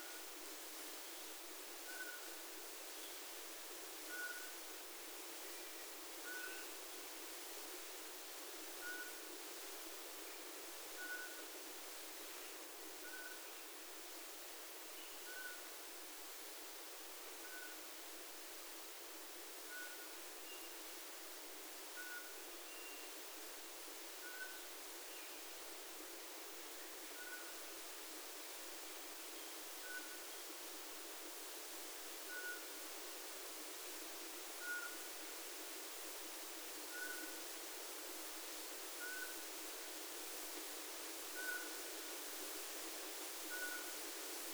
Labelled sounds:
Eurasian Pygmy Owl (Glaucidium passerinum)
- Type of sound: song